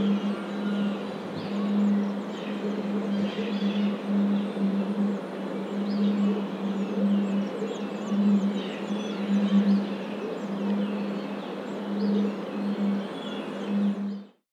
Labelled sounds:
Red-ruffed Fruitcrow (Pyroderus scutatus)